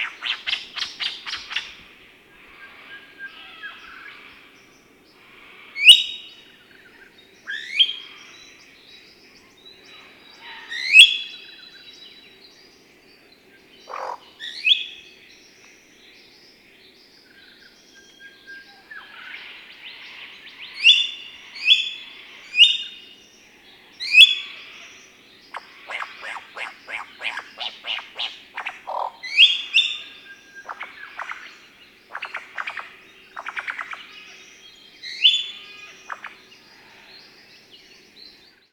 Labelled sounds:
Superb Lyrebird (Menura novaehollandiae)